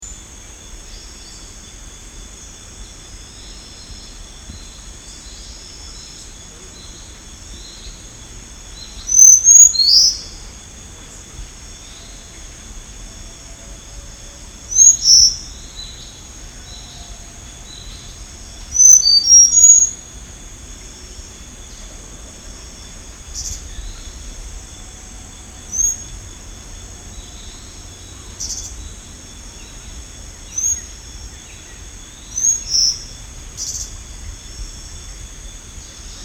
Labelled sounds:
Rufous-chested Flycatcher (Ficedula dumetoria)
- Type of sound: song
- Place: Johor, Panti Forest Reserve, Bunker Trail, cKm5, Malaysia
- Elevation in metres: 50
- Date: 2017-02-19 8:48